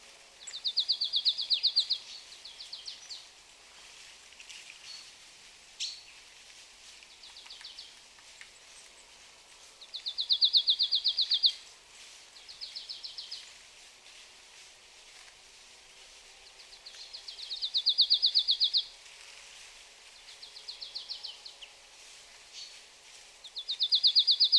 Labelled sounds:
Marsh Tit (Poecile palustris)
- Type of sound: song